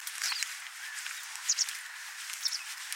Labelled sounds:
White Wagtail (Motacilla alba)
- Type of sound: call, flight call
- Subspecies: yarrellii
- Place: Kensington Garden, London, England, United Kingdom
- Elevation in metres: 30
- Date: 2016-02-26 07:30